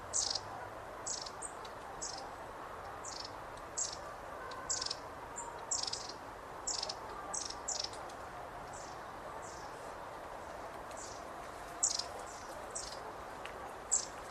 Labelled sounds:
Long-tailed Tit (Aegithalos caudatus)